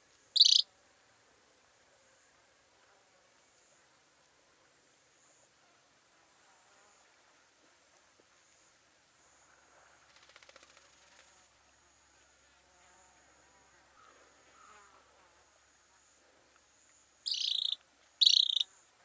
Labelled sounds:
Grey Kingbird (Tyrannus dominicensis)